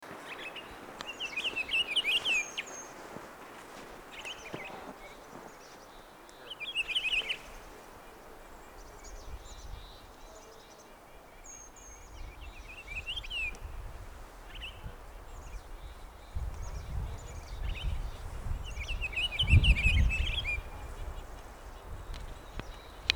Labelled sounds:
Pine Grosbeak (Pinicola enucleator)
- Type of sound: song
- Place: Brainard Lake, Colorado, United States
- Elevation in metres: 3000
- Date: 2014-02-15 09:56
- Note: Song given by "female-plumage" bird, gray overall with mustard-chartreuse head